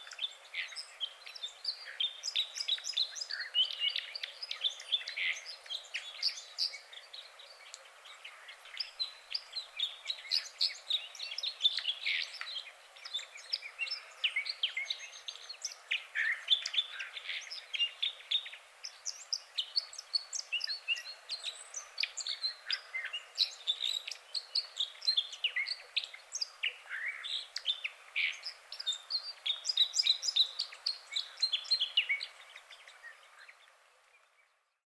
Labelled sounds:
Red Crossbill (Loxia curvirostra)
- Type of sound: song